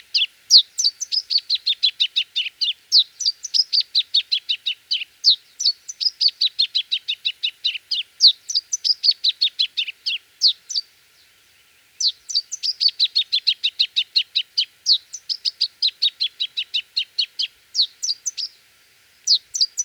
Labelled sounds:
Masked Yellowthroat (Geothlypis aequinoctialis)
- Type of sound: song